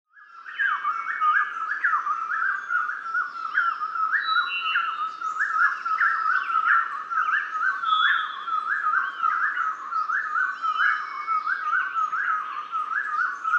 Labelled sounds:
Spotted Wood Quail (Odontophorus guttatus)
- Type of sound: song
- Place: Finca Lerida, Panama
- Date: 2015-03-04 07:00